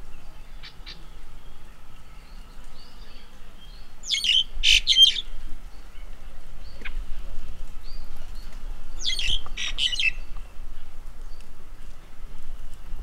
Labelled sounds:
Black-collared Starling (Gracupica nigricollis)
- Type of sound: song